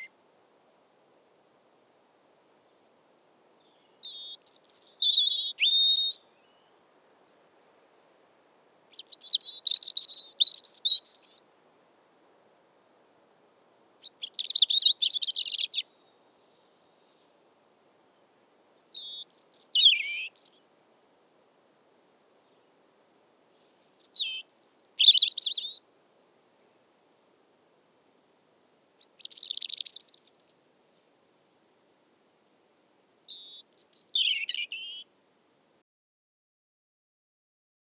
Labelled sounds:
European Robin (Erithacus rubecula)
- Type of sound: song